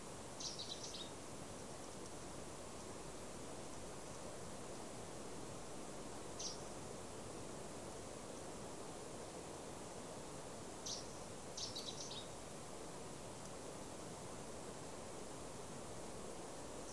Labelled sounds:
Cetti's Warbler (Cettia cetti)
- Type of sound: song
- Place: Cahore Point, Wexford, County Wexford, Ireland
- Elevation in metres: 10
- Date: 2022-04-22 03:35
- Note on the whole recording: A simple song sand at 30 second to 2 minute intervals for several hours during the night